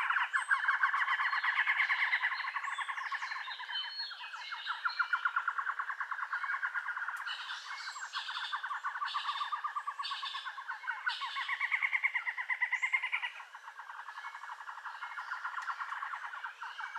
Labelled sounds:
Citreoline Trogon (Trogon citreolus)